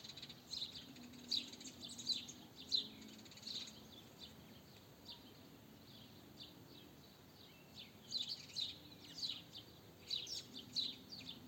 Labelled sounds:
House Sparrow (Passer domesticus)
- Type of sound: call